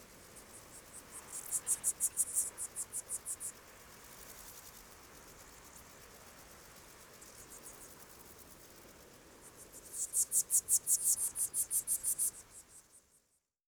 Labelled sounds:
Mieg's Saddle Bush-cricket (Neocallicrania miegii)
- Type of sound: calling song